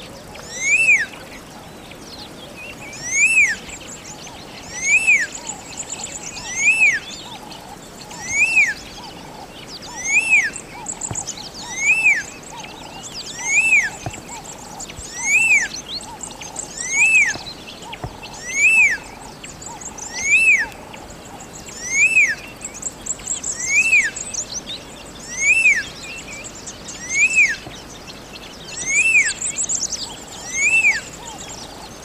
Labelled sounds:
Friedmann's Lark (Mirafra pulpa)
- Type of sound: song